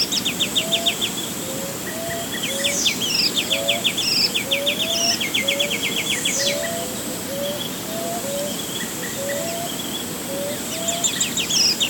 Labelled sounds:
White-winged Becard (Pachyramphus polychopterus)